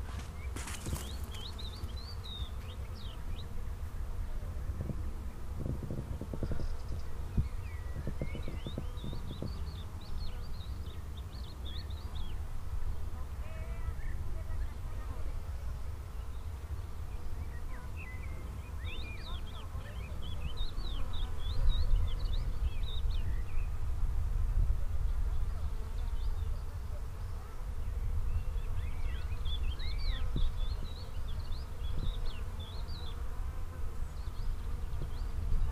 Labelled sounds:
Crested Lark (Galerida cristata)
- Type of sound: song